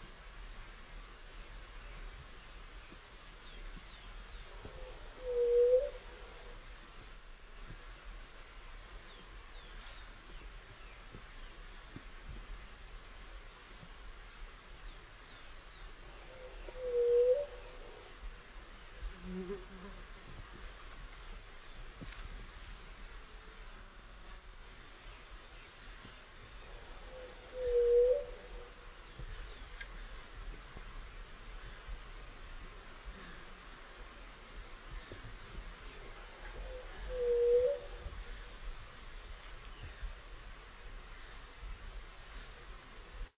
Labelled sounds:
White-tipped Dove (Leptotila verreauxi)
- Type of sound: song